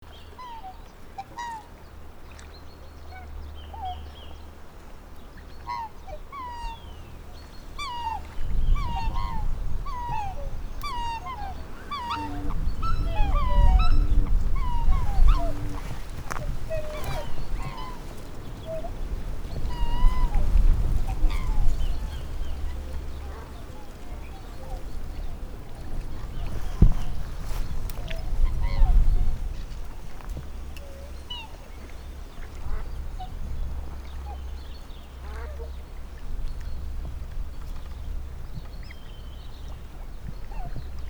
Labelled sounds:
Black Swan (Cygnus atratus)
- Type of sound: song
- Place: Waimangu, Rotorua District, Bay Of Plenty, New Zealand
- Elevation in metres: 420
- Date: 2013-10-07 14:30